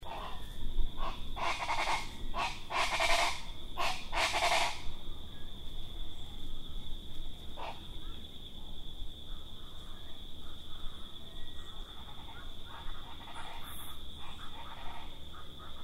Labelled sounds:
Colombian Chachalaca (Ortalis columbiana)
- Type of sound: song
- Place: Reserva Forestal Protectora (RFP) Cerro de Quininí, Tibacuy, Cundinamarca, Colombia
- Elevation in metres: 1700
- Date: 2014-01-11 08:30